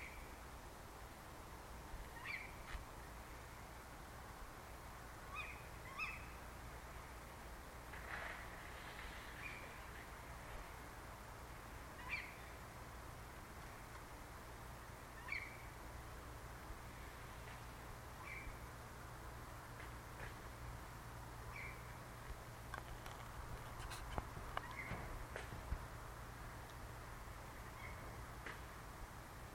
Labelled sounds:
Tawny Owl (Strix aluco)
- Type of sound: call